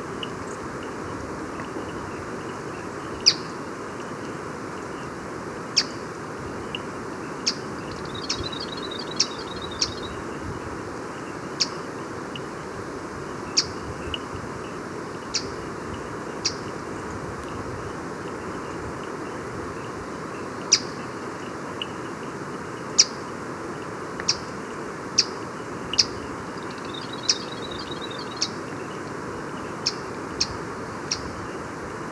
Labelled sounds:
Ash-colored Tapaculo (Myornis senilis)
- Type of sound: song